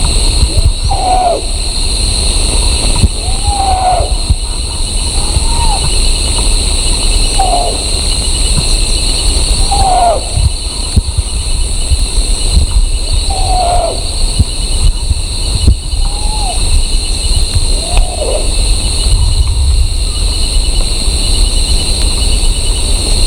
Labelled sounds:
Black-banded Owl (Strix huhula)